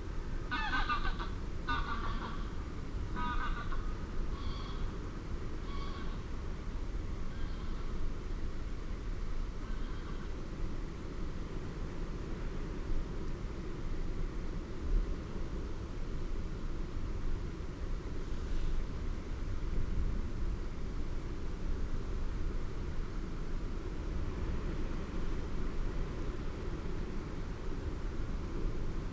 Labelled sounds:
Greylag Goose (Anser anser)